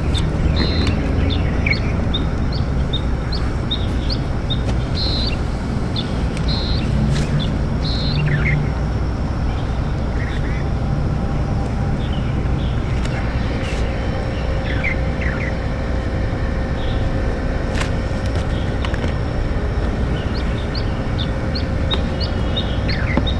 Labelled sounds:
Black Bulbul (Hypsipetes leucocephalus)
- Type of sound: Song